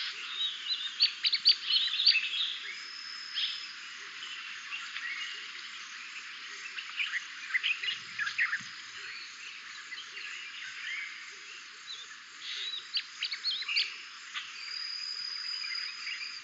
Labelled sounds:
Little Bee-eater (Merops pusillus)
- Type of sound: song